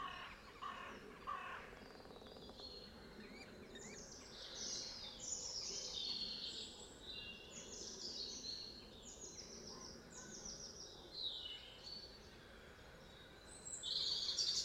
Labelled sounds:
European Green Woodpecker (Picus viridis)